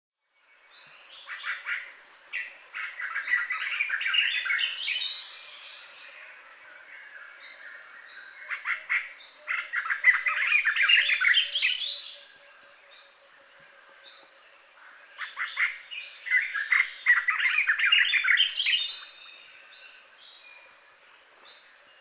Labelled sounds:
Little Greenbul (Eurillas virens)
- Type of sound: song
- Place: Mutinondo Wilderness area, Northern Province, Zambia
- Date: 2016-09-14 06:30